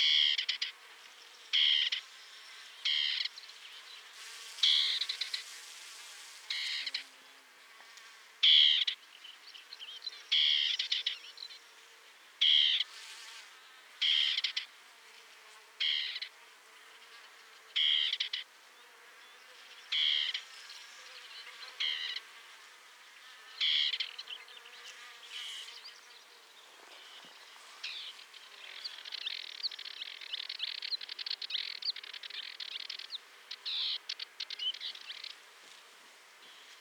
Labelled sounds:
Dartford Warbler (Curruca undata)